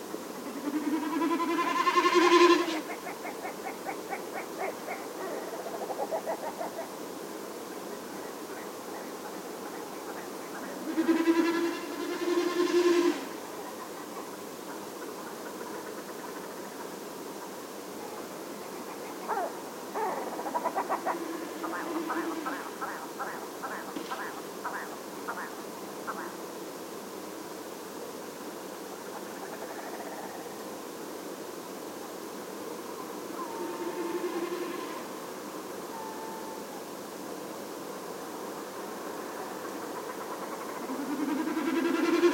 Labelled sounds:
Common Snipe (Gallinago gallinago)